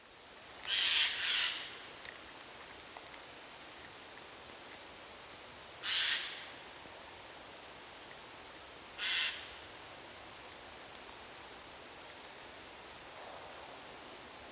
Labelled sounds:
Eurasian Jay (Garrulus glandarius)
- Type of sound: call
- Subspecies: glandarius
- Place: Mont Mourex, Gex, Ain, France
- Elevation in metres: 750
- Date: 2014-02-03 11:00